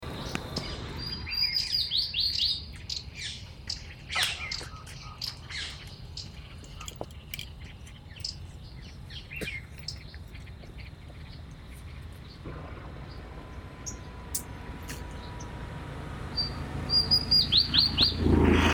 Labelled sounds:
Chestnut-crowned Bush Warbler (Cettia major)
- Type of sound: call, song
- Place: Dehradun, Dehradun, Uttarakhand, India
- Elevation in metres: 600
- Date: 2015-11-10 08:00